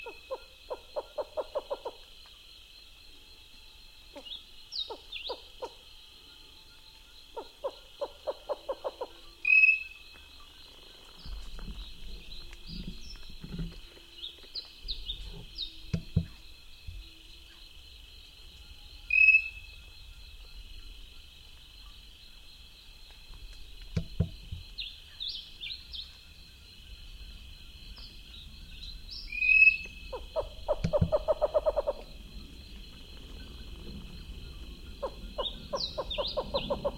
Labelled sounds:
Balsas Screech Owl (Megascops seductus)
- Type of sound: song
- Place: San Pedro La Junta, Puebla, Mexico
- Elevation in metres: 1100
- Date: 2016-07-15 07:00
- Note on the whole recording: wildtronics mono amplified dr05 tripod Plane noise